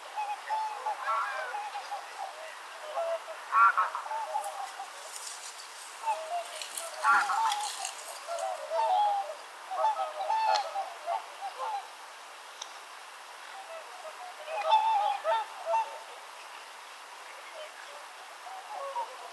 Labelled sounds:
Whooper Swan (Cygnus cygnus)